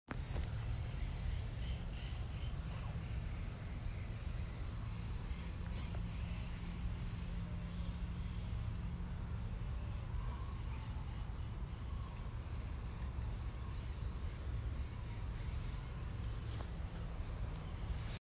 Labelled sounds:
Ferruginous Pygmy Owl (Glaucidium brasilianum)
- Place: Facultad de Agronomia, Ciudad Autonoma de Buenos Aires, Argentina
- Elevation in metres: 10
- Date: 2024-02-02 10:25